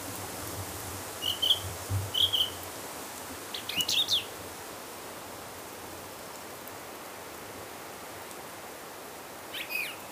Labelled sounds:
Song Thrush (Turdus philomelos)
- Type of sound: song